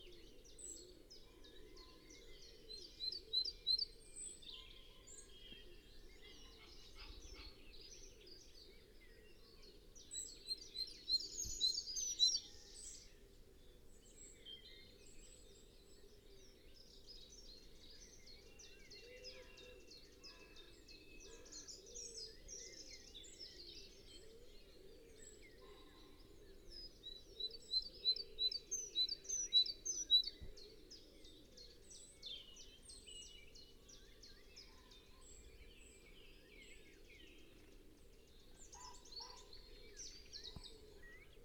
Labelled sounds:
Great Tit (Parus major)
- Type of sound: call
- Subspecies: newtoni
- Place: Ryedale District, (near West Lutton), North Yorkshire, England, United Kingdom
- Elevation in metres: 100
- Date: 2019-04-20 06:28